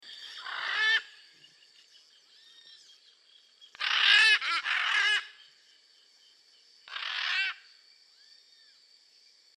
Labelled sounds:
Blue-and-yellow Macaw (Ara ararauna)
- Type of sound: call
- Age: adult
- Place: Barba Azul Nature Reserve, Beni, Bolivia
- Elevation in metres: 150
- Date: 2021-11-13 17:16
- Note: single bird in flight